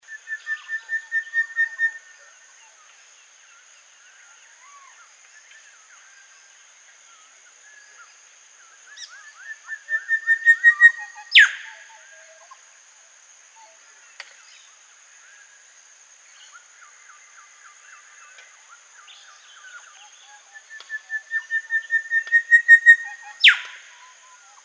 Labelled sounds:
Grey Shrikethrush (Colluricincla harmonica)
- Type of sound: song
- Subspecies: despecta
- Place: Varirata National Park, Central Province, Papua New Guinea
- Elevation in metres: 850
- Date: 2007-06-19 09:38